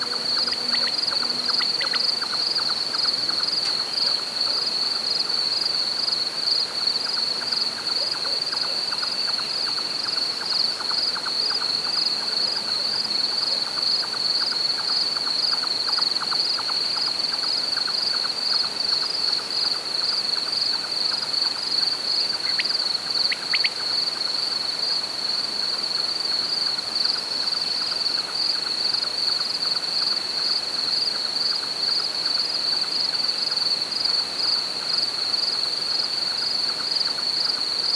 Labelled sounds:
Common Quail (Coturnix coturnix)
- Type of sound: song
- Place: Santiago (near Tavira), Tavira, Faro, Portugal
- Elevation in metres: 10
- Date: 2019-05-09 04:08